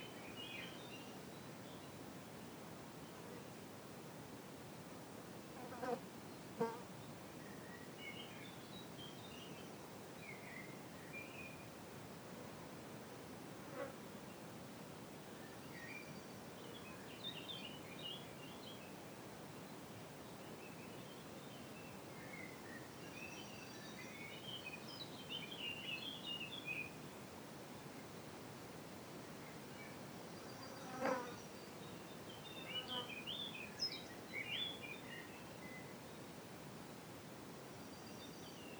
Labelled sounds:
Eurasian Blackcap (Sylvia atricapilla)